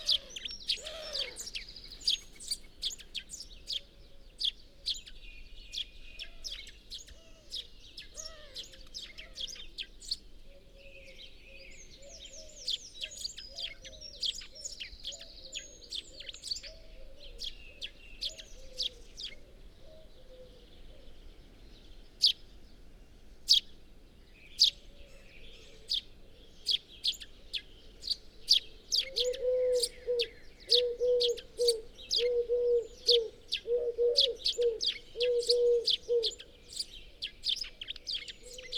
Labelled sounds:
Eurasian Tree Sparrow (Passer montanus)
- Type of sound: call, song
- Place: Ryedale District (near Helperthorpe), North Yorkshire, England, United Kingdom
- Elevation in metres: 80
- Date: 2015-05-15 05:14